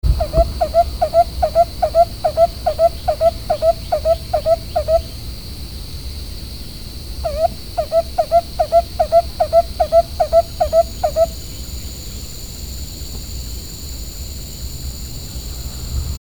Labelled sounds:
Golden-whiskered Barbet (Psilopogon chrysopogon)
- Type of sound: call
- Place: Sabah (near Keningau), Bahagian Pedalaman, Sabah, Malaysia
- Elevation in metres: 1100
- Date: 2017-05-21 11:00
- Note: Gear Used: Zoom H5 Zoom Stereo Shotgun SSH-6